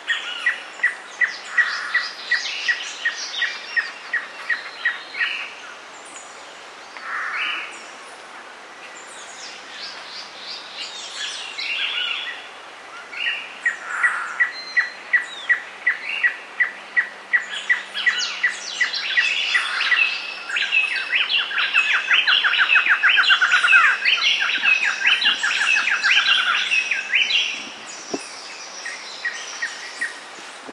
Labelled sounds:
Barred Antshrike (Thamnophilus doliatus)
- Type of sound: song